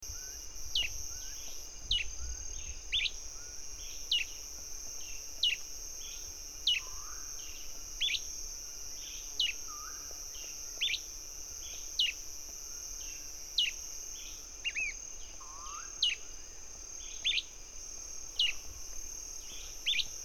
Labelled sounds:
Bran-colored Flycatcher (Myiophobus fasciatus)
- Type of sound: song
- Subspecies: flammiceps
- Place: Forestal Belga (Cruce Caballero), San Pedro, Misiones, Argentina
- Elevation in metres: 420
- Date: 2019-10-13 10:00
- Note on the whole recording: BLL522-45 "AVES ARGENTINAS/AOP Inventario Fauna"